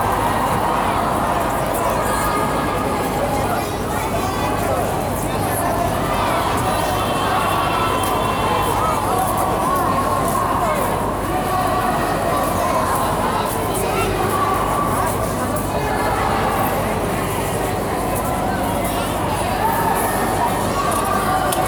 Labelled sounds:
Silver Gull (Chroicocephalus novaehollandiae)
- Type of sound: call